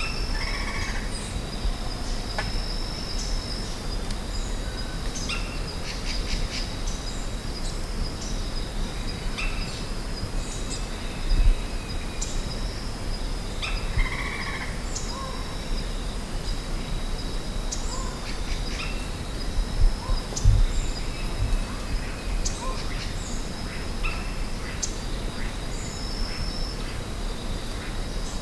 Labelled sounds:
Lineated Woodpecker (Dryocopus lineatus)